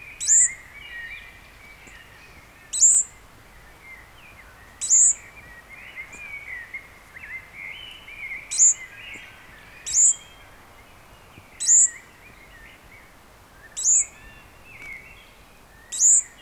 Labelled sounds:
Madeira Firecrest (Regulus madeirensis)
- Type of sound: alarm call